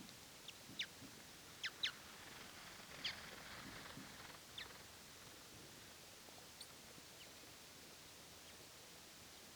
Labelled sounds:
Twite (Linaria flavirostris)
- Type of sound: flight call, nocturnal flight call
- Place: Chandmani, Khovd, Mongolia
- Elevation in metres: 3200
- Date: 2022-09-02 06:00